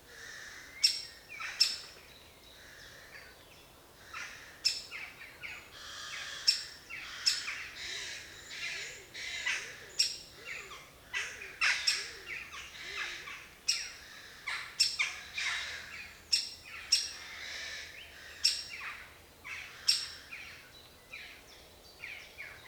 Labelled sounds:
Great Spotted Woodpecker (Dendrocopos major)